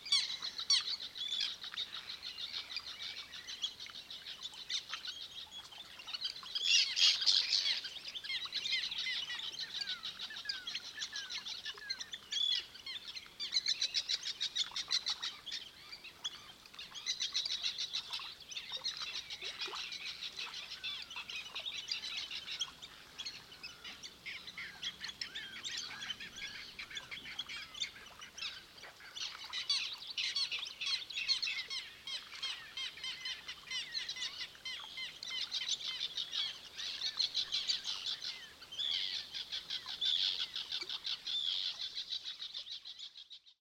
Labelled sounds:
Little Gull (Hydrocoloeus minutus)
- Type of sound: call